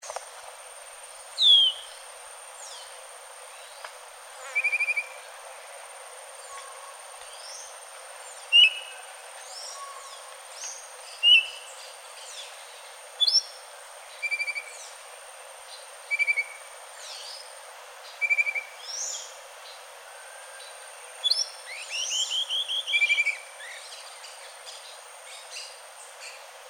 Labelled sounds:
Epaulet Oriole (Icterus cayanensis)
- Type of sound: call, song
- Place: Itaituba, Para, Brazil
- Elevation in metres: 150
- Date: 2012-09-29 09:30